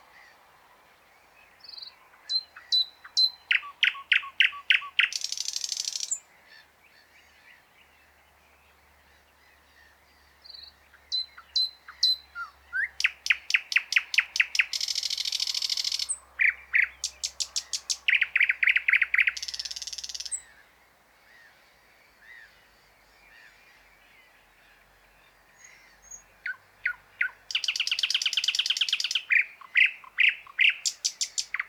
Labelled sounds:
Thrush Nightingale (Luscinia luscinia)
- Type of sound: song